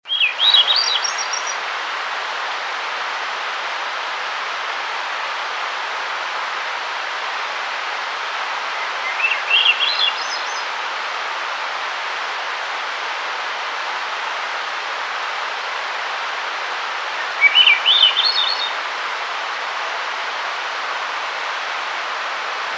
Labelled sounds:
Swainson's Thrush (Catharus ustulatus)
- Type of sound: song
- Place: Wildwood Recreation Area, Clackamas County, Oregon, United States
- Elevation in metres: 380
- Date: 2018-07-07 17:25